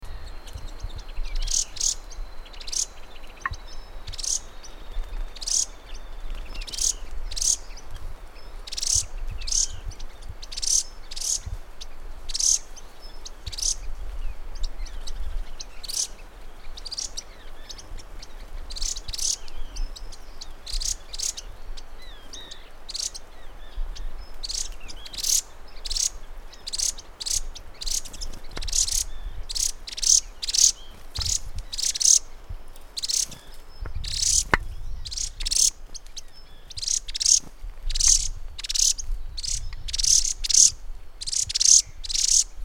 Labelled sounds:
Fulvous Parrotbill (Suthora fulvifrons)
- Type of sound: call
- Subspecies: cyanophrys
- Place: Tang Jia He Nature Reserve, Sichuan c2100m, China
- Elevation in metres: 2400
- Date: 2012-06-18 14:15